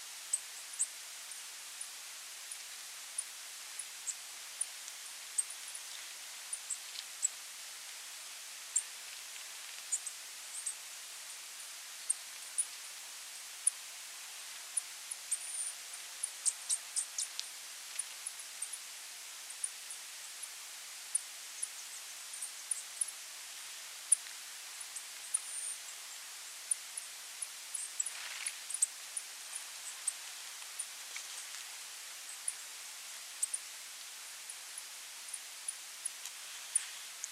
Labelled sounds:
White-browed Conebill (Conirostrum ferrugineiventre)